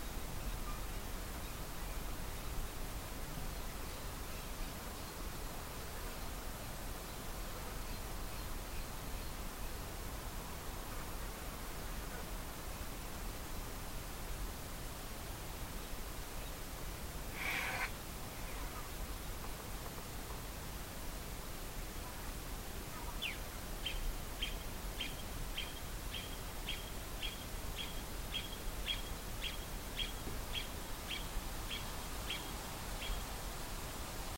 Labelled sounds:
Lesser Honeyguide (Indicator minor)
- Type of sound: call